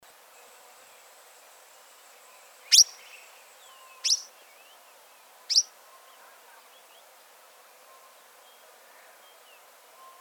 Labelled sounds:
Malindi Pipit (Anthus melindae)
- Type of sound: flight call
- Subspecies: melindae
- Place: northern Arabuko-Sokoke grass area, Malindi, Kilifi County (approx loc), Kenya
- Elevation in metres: 80
- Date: 2018-12-03 10:55
- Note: In flight from a song post